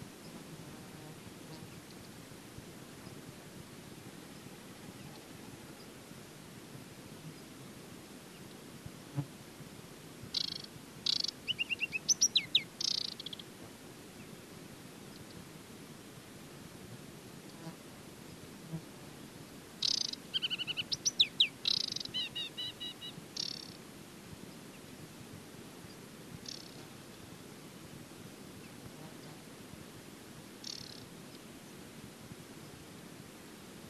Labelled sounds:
Aquatic Warbler (Acrocephalus paludicola)
- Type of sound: song